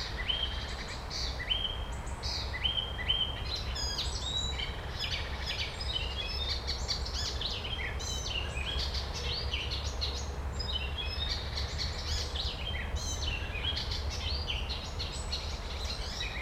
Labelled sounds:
Icterine Warbler (Hippolais icterina)